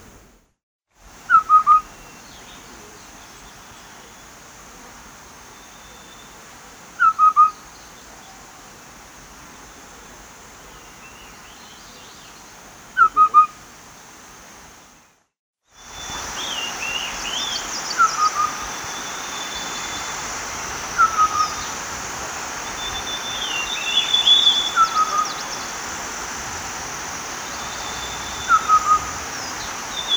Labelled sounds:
Streak-breasted Scimitar Babbler (Pomatorhinus ruficollis)